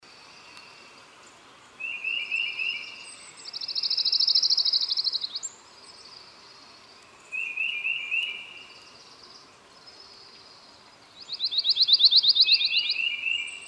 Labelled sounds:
Pine Warbler (Setophaga pinus)
- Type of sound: song
- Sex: male
- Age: adult
- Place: Brookline, Hillsborough County, New Hampshire, United States
- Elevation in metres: 70
- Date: 2021-03-31 09:30